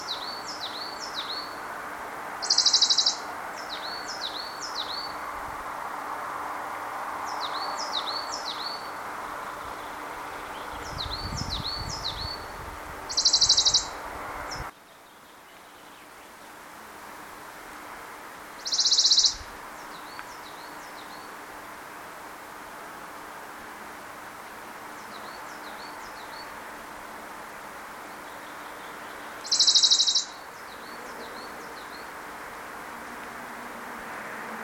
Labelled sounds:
Western Bonelli's Warbler (Phylloscopus bonelli)
- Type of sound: song
- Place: Belca, Kranjska Gora, Jesenice, Slovenia
- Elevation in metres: 700
- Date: 2022-06-11 09:00